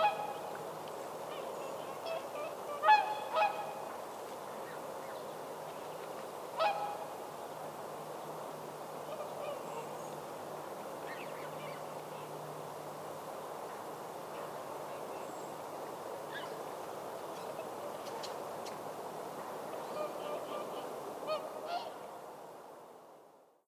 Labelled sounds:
Whooper Swan (Cygnus cygnus)
- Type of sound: call